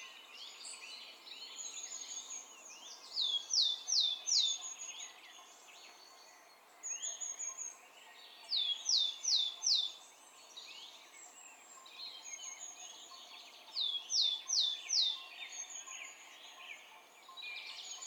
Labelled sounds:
Willow Tit (Poecile montanus)
- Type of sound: song